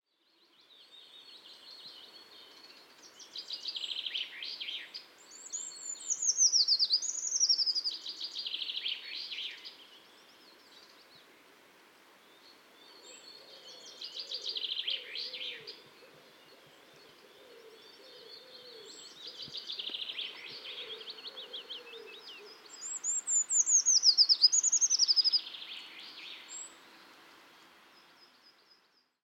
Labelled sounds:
Eurasian Treecreeper (Certhia familiaris)
- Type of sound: song
- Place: Alhagen våtmark, Nynäshamn, Södermanland, Sweden
- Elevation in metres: 20
- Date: 2023-06-03 09:30